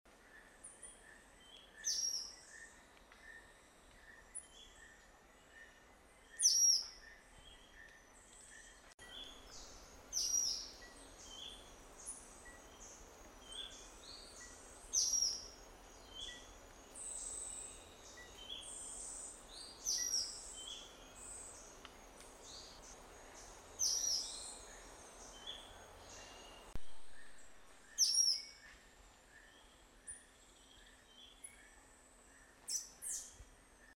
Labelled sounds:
Bay-headed Tanager (Tangara gyrola)
- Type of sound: call
- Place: Altos del Torreón, Altos de Cerro Azul, Panama
- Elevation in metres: 800
- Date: 2011-04-02